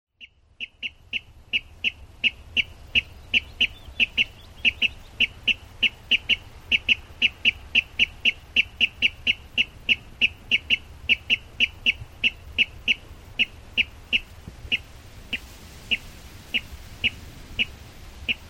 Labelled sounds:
Water Rail (Rallus aquaticus)
- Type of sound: song
- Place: Mora Municipality, Dalarnas län, Sweden
- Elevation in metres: 170
- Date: 2019-06-18 16:40